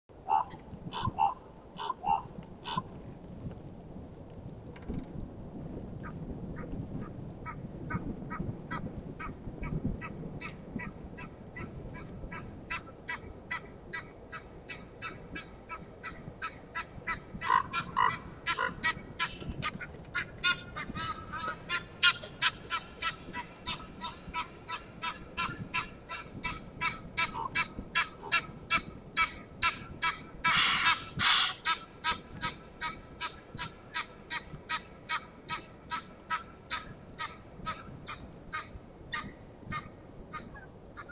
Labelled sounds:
Egyptian Goose (Alopochen aegyptiaca)
- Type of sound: call
- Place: Dahme-Spreewald (near Heidesee), Brandenburg, Germany
- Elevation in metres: 40
- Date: 2018-02-12 08:01
- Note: fight for a horst